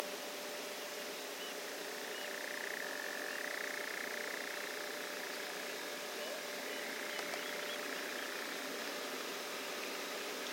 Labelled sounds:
European Nightjar (Caprimulgus europaeus)
- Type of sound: song
- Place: Nationalparkzentrum Wattenmeer (near Cuxhaven), Niedersachsen, Germany
- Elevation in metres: 10
- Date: 2023-05-28 04:00